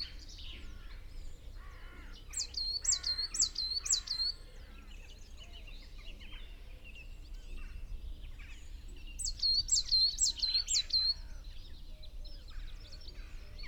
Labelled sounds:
Coal Tit (Periparus ater)
- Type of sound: call